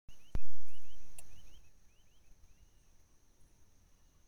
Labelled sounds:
Bright-rumped Attila (Attila spadiceus)
- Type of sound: song
- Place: El Pochote, Emiliano Zapata, Tabasco, Mexico
- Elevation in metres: 10
- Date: 2022-02-20 08:36